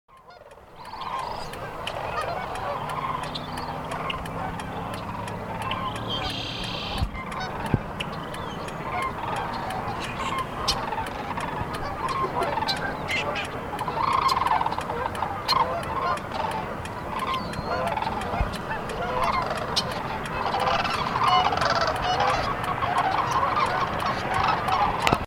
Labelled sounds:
Sandhill Crane (Antigone canadensis)
- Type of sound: flight call
- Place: Wisconsin (near Waupun), Dodge County, Wisconsin, United States
- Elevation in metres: 260
- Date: 2016-10-23 07:30
- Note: Recorded from car on busy highway. Birds were flying all over the marsh at this location